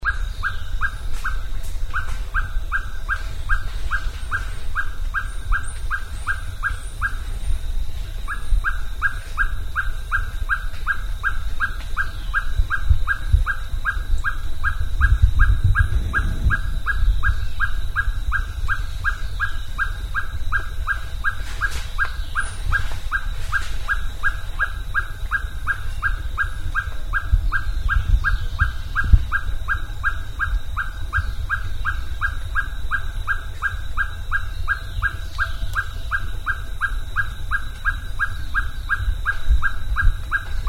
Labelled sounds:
Blackish Tapaculo (Scytalopus latrans)
- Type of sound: song
- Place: San Bernardo (Cundinamarca), Colombia
- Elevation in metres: 2500
- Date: 2008-08-03 06:00